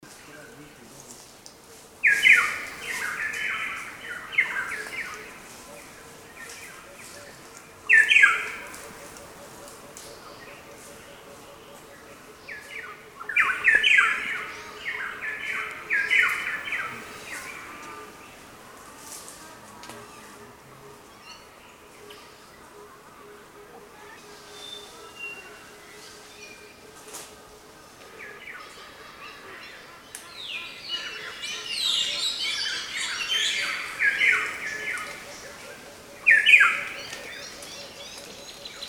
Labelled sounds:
Ethiopian Oriole (Oriolus monacha)
- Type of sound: song
- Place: Arsi, Oromia, Ethiopia
- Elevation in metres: 2100
- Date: 2015-01-21 09:48
- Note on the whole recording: Djaffa Mountains guereza monkeys making noise in the trees